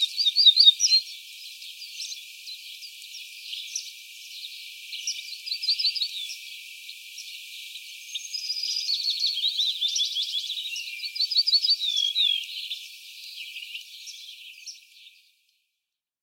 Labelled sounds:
Ortolan Bunting (Emberiza hortulana)
- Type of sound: song